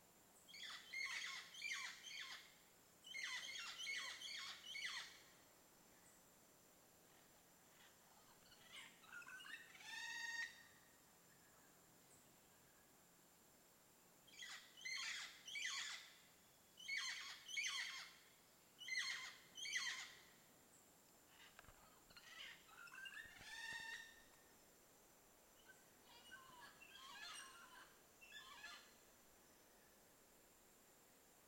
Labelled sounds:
Southern Mealy Amazon (Amazona farinosa)
- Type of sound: song